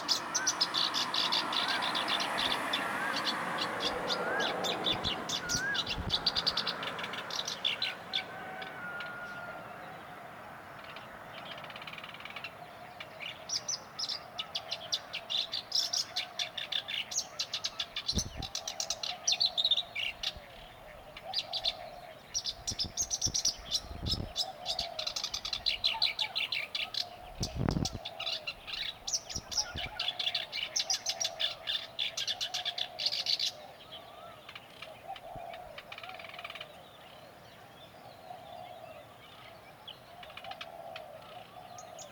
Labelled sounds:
Black-browed Reed Warbler (Acrocephalus bistrigiceps)
- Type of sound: song